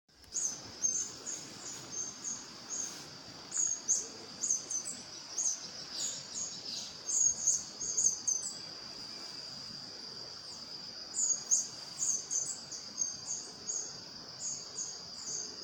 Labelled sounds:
Rufous-tailed Hummingbird (Amazilia tzacatl)
- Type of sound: dawn song
- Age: adult
- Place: El Valle de Antón, Coclé Province, Panama
- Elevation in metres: 600
- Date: 2021-02-08 06:25
- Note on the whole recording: Perched and singing dawn songs on a windy morning